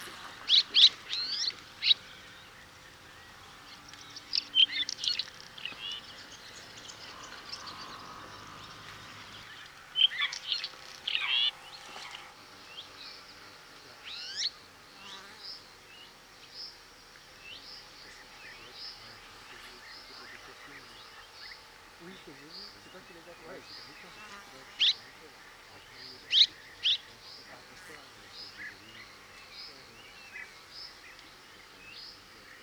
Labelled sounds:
Red-rumped Swallow (Cecropis daurica)
- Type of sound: call, song
- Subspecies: rufula
- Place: Rogliano, Haute-Corse, Corse, France
- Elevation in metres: 0
- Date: 2023-05-04 09:00